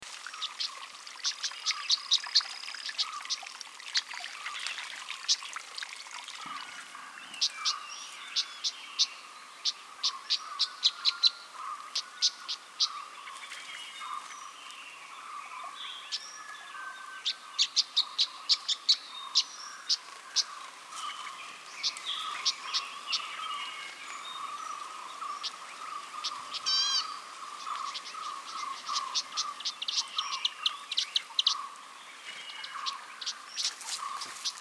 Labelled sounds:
Plain Prinia (Prinia inornata)
- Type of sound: call
- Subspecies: franklinii
- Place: above Deshadan Hotel, Munnar, Pallivasal, Idukki, Kerala, India
- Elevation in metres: 1700
- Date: 2016-02-04 07:24